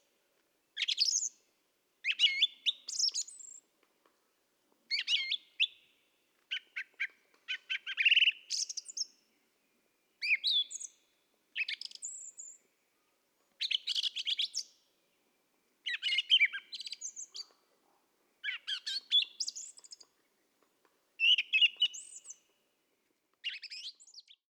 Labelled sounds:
Song Thrush (Turdus philomelos)
- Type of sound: song